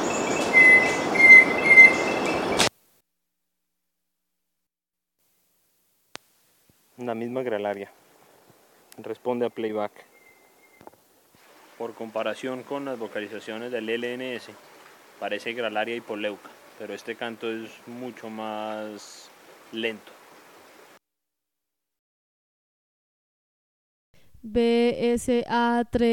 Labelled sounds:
White-bellied Antpitta (Grallaria hypoleuca)